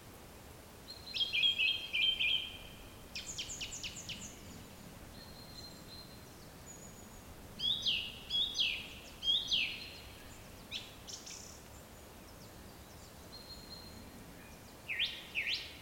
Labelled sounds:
Song Thrush (Turdus philomelos)
- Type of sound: song